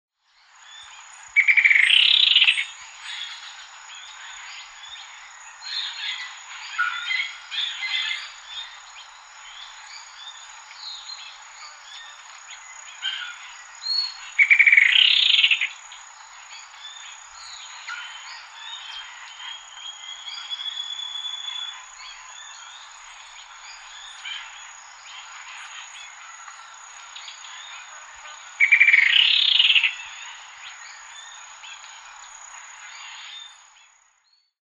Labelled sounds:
Rusty-winged Antwren (Herpsilochmus frater)
- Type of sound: song
- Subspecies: frater
- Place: Palmichal area, Carabobo, Venezuela
- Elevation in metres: 600
- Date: 1995-06-04 09:15
- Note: ID certainty 100%. (Archiv. tape 18 side B track 14 seq. A)